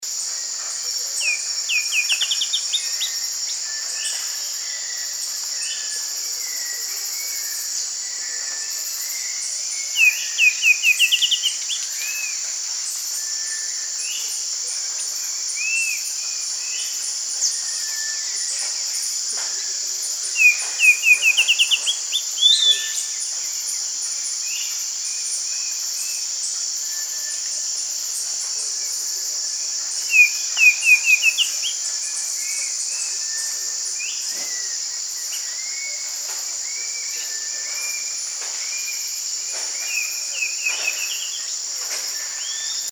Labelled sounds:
Black-capped Becard (Pachyramphus marginatus)
- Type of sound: song
- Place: Sacha Lodge, Sucumbios, Ecuador
- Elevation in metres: 240
- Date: 2016-02-18 07:30
- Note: Natural vocalizations by a bird (same as in XC304864) in canopy about 25m up of transitional forest by canopy tower